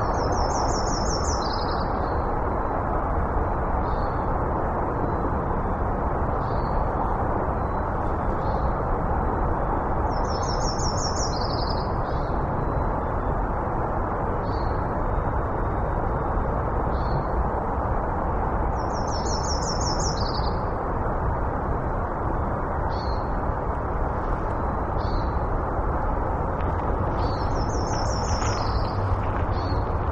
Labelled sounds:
Myrtle Warbler (Setophaga coronata)
- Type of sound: song